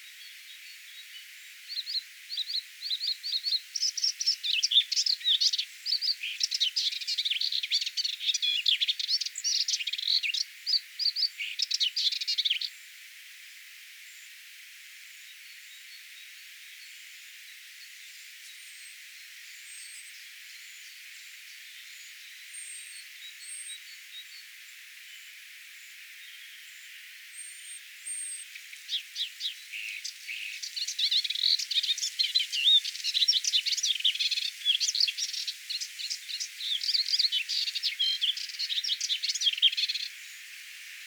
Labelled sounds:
Melodious Warbler (Hippolais polyglotta)